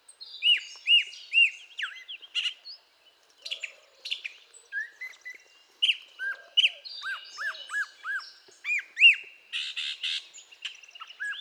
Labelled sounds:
Ocellated Thrasher (Toxostoma ocellatum)
- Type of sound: imitation, song
- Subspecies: villai
- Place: San Pablo Etla, San Pablo Etla, Oaxaca, Mexico
- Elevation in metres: 1800
- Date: 2022-06-15 09:06